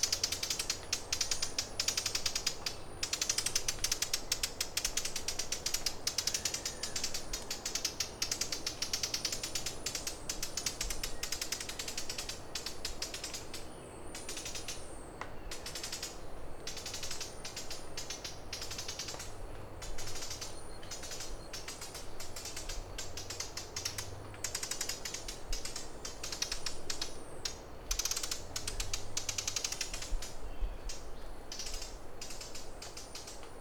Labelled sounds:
Grey-breasted Wood Wren (Henicorhina leucophrys)
- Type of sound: call